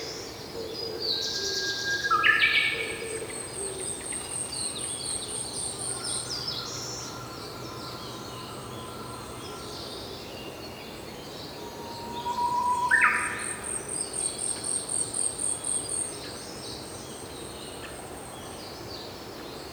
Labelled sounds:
Oriental Turtle Dove (Streptopelia orientalis)